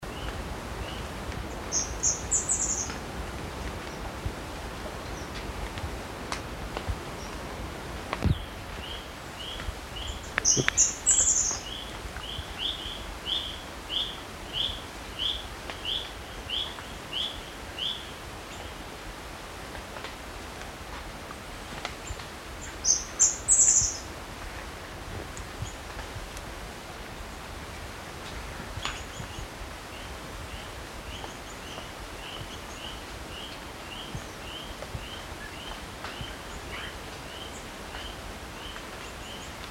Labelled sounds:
Roraiman Flycatcher (Myiophobus roraimae)
- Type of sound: song
- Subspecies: rufipennis
- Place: Zamora-Chinchipe: Filo de Chumbiriatza, tepui 4.5 km SW Las Orchideas, above "Cabañas Yankuam", Nangaritza Valley, Ecuador
- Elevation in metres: 1550
- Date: 2007-04-03 07:03